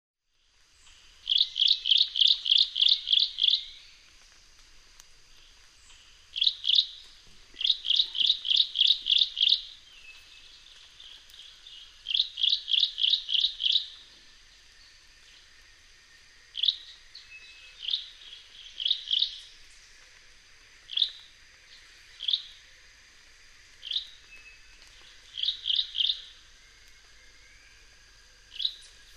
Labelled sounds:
Buff-throated Apalis (Apalis rufogularis)